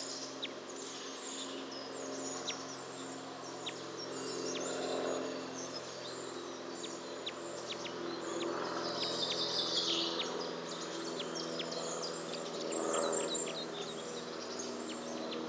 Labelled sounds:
Red Crossbill (Loxia curvirostra)